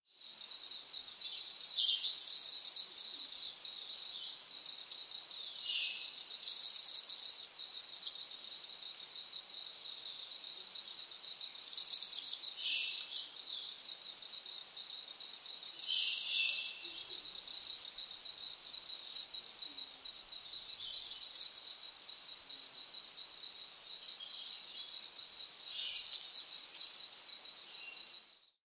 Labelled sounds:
Rusty Flowerpiercer (Diglossa sittoides)
- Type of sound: song
- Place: Pedro Ruiz area, Amazonas, Peru
- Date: 2008-01-06 08:30
- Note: ID certainty 100%. (Archiv. tape 527 side A track 16 seq. A)